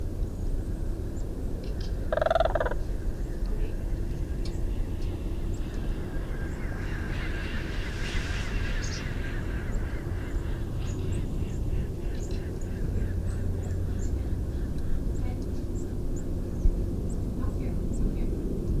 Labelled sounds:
Sandhill Crane (Antigone canadensis)
- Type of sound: flight call
- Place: Cavan-Monaghan (near Millbrook), Peterborough County, Ontario, Canada
- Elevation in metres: 240
- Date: 2021-11-23 16:00
- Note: Presumably flew overhead, wingbeats audible